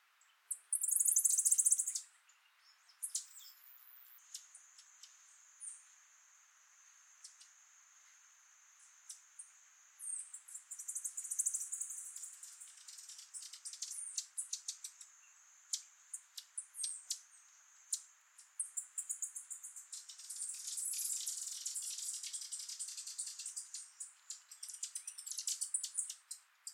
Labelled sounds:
Ashy-throated Bush Tanager (Chlorospingus canigularis)
- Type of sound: song